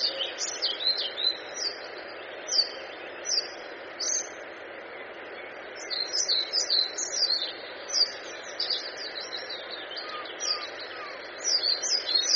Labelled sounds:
European Pied Flycatcher (Ficedula hypoleuca)
- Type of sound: song